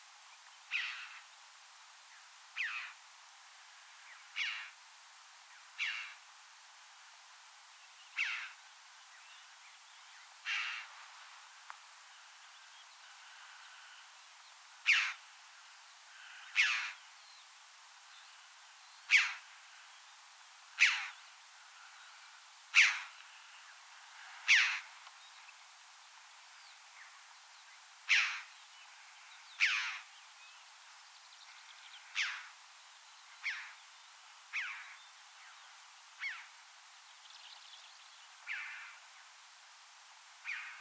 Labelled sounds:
Red-billed Chough (Pyrrhocorax pyrrhocorax)
- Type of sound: flight call
- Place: Campo de Belchite (near Vinaceite), Teruel, Aragón, Spain
- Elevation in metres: 240
- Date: 2015-03-08 07:00